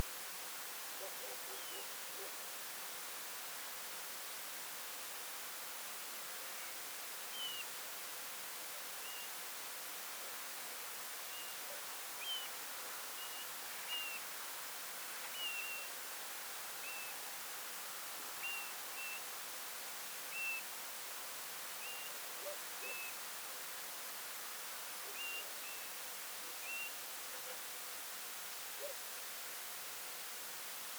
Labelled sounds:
European Golden Plover (Pluvialis apricaria)
- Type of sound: nocturnal flight call
- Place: Solsonès (near Solsona), Lleida, Catalunya, Spain
- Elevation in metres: 700
- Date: 2020-11-29 22:30
- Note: Recorded using Zoom H4n pro set up for NOCMIG night recording. Suburban habitat with groves and some fields